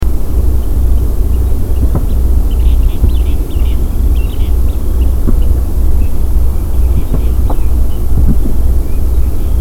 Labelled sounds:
Alder Flycatcher (Empidonax alnorum)
- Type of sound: call
- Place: Wood Buffalo (near Fort McMurray), Division No. 16, Alberta, Canada
- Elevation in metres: 260
- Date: 2013-06-21 22:00